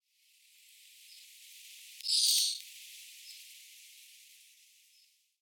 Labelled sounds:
Blue Whistling Thrush (Myophonus caeruleus)
- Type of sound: call
- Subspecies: crassirostris
- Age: adult
- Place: Kubang Pasu (near Kodiang), Kedah, Malaysia
- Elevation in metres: 60
- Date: 2024-02-13 12:30